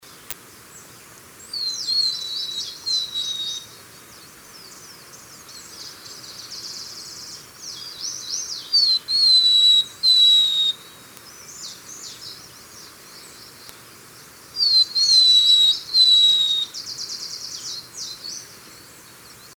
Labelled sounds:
Buff-breasted Mountain Tanager (Dubusia taeniata)
- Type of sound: song
- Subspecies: taeniata
- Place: Zamora-Chinchipe: Quebrada Calderón, upper Río Isimanchi, Cordillera Las Lagunillas, Ecuador
- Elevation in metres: 3050
- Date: 1992-11-13 06:02